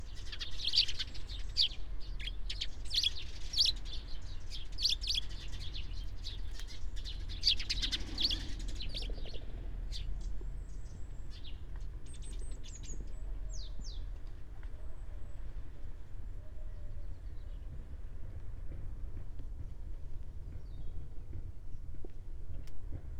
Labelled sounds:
Eurasian Tree Sparrow (Passer montanus)
- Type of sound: call
- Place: Ryedale District (near Helperthorpe), North Yorkshire, England, United Kingdom
- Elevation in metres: 80
- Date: 2016-11-23 07:25
- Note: Tree sparrow call ... not filtered ... parabolic ... background noise ... all noise then ... nothing ... sparrowhawk in vicinity ..?